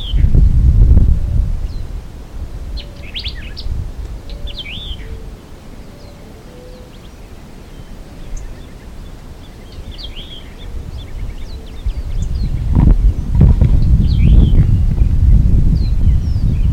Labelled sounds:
White-eyed Vireo (Vireo griseus)
- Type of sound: song